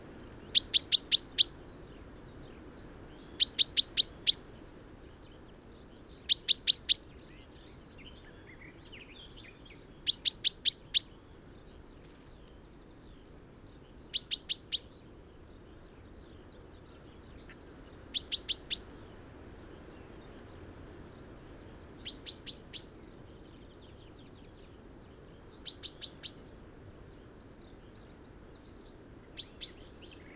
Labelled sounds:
Common Chaffinch (Fringilla coelebs)
- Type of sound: call
- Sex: male
- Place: Ryedale District (near Weaverthorpe), North Yorkshire, England, United Kingdom
- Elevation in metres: 110
- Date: 2013-05-26 06:28